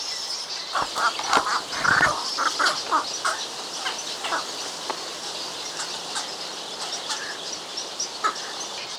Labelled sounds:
Squacco Heron (Ardeola ralloides)
- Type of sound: alarm call, call, flight call
- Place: doñana visitable, sevilla, andalucía, Spain
- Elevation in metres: 0
- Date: 2018-05-27 06:30